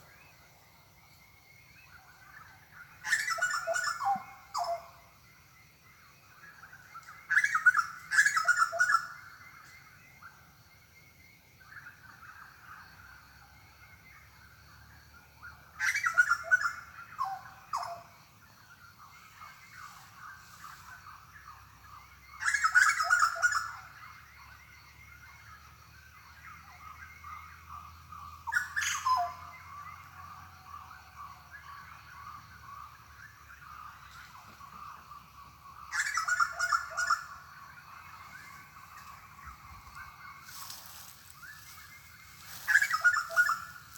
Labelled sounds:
Silver-backed Butcherbird (Cracticus argenteus)
- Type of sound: dawn song
- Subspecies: colletti
- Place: Batchelor, Coomalie Shire, Northern Territory, Australia
- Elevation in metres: 110
- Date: 2021-08-21 06:44